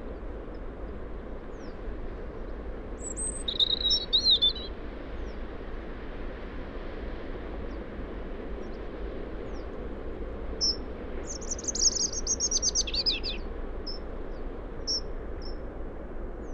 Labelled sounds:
European Robin (Erithacus rubecula)